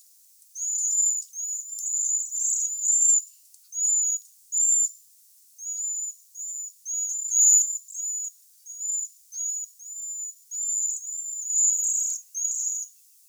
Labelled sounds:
Cedar Waxwing (Bombycilla cedrorum)